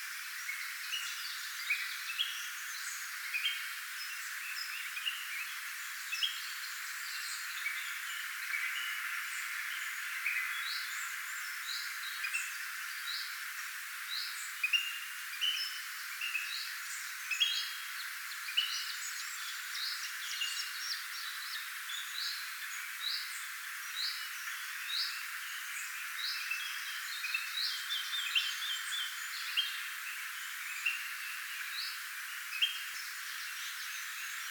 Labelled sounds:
Booted Eagle (Hieraaetus pennatus)